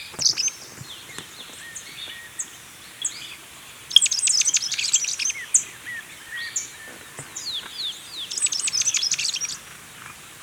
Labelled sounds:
Black Flowerpiercer (Diglossa humeralis)
- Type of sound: song